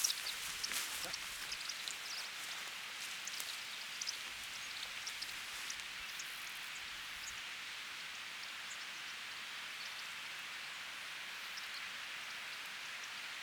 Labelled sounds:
Pine Bunting (Emberiza leucocephalos)
- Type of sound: call, flight call
- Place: Ulaanbaatar, Khan-Uul, Ulaanbaatar, Mongolia
- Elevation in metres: 2000
- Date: 2022-08-25 12:00